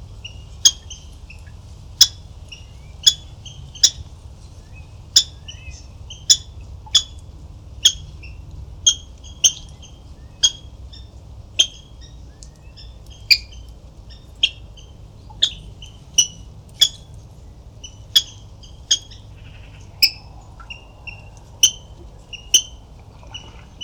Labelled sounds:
Water Rail (Rallus aquaticus)
- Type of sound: call